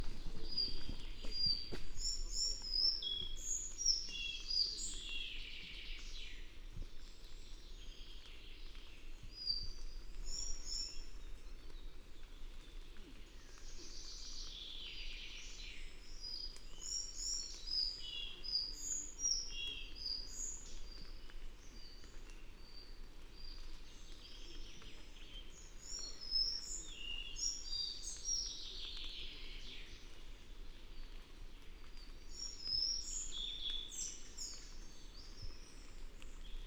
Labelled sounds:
Collared Flycatcher (Ficedula albicollis)
- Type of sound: call
- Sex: male
- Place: Bialowieza Forest, Poland
- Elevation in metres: 160
- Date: 2014-05-13 05:22
- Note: Collared flycatcher calls ... not filtered ... parabolic